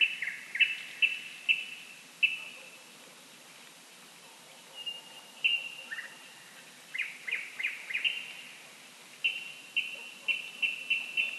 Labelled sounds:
Water Rail (Rallus aquaticus)
- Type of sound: song